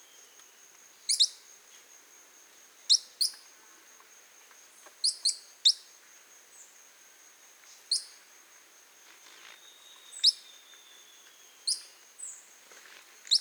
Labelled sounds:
Short-tailed Pygmy Tyrant (Myiornis ecaudatus)
- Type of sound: call